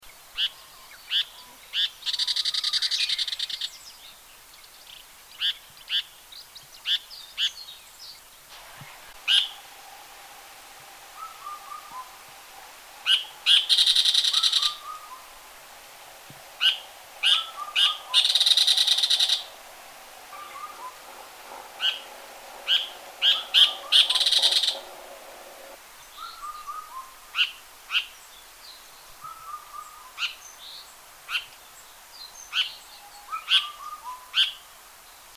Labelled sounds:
Tiger Shrike (Lanius tigrinus)
- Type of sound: call
- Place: Khasanskiy rayon, Primorskiy kray, Russian Federation
- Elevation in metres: 240
- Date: 2016-06-05 14:00